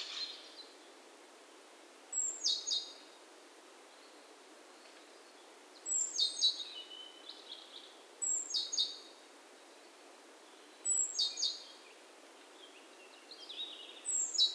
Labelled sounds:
Great Tit (Parus major)